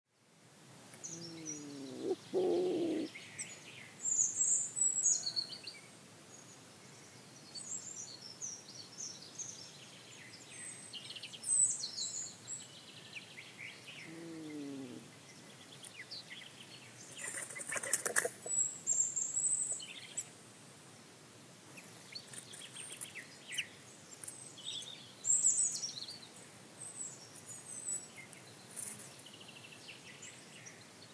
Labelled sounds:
Common Wood Pigeon (Columba palumbus)
- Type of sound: call, song
- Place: Kose vald, Harjumaa, Estonia
- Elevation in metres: 80
- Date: 2017-05-01 12:14
- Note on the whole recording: A pair of Wood pigeons very interested in vacant eagles nest. Courting display with hopping but no copulation. Note the soft 'hoo' with every hop, best to hear after 0:57 Recorded from webcam Greater spotted eagle (Konnakotkas) Kose vald, Harjumaa, Estonia